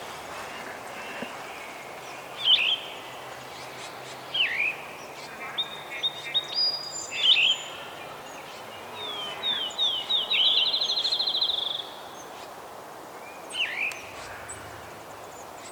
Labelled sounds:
Yellow-throated Vireo (Vireo flavifrons)
- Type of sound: song
- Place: Oak Openings Metropark, Ohio, United States
- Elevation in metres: 200
- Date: 2018-05-07 14:25